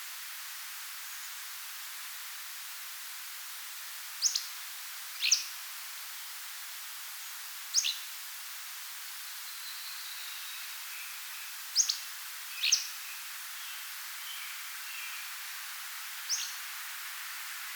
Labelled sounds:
Hammond's Flycatcher (Empidonax hammondii)
- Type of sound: song
- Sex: male
- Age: adult
- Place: Bear Springs, Wasco County, Oregon, United States
- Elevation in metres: 950
- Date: 2020-06-11 12:12